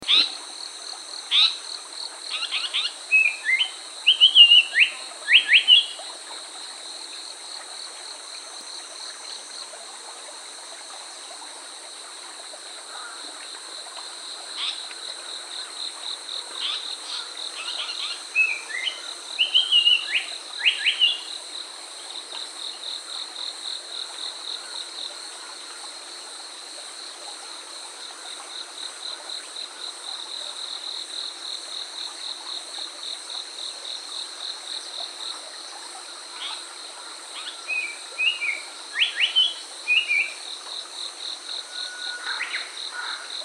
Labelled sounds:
Japanese Paradise Flycatcher (Terpsiphone atrocaudata)
- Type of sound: song
- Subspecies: illex
- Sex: male
- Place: Oku area, Kunigami, Okinawa Prefecture, Japan
- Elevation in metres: 190
- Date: 2013-06-13 08:59
- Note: Same male as on XC156131, XC156132